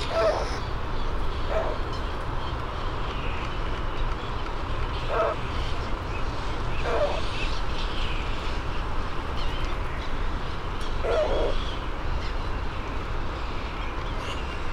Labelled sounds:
Bonin Petrel (Pterodroma hypoleuca)